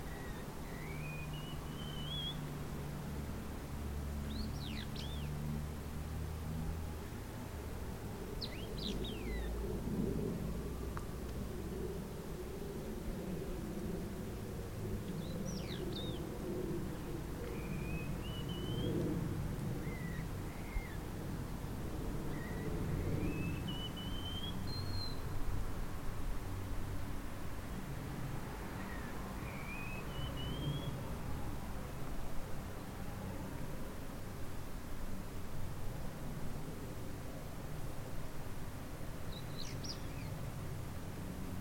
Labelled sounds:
Wallcreeper (Tichodroma muraria)
- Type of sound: song
- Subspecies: muraria
- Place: Bunker (near Üröm), Budapest, Budapest, Hungary
- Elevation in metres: 220
- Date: 2015-12-02 09:04
- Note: No modification. A Wallcreper was singing in an abandoned quarry, while searching for food on the rocks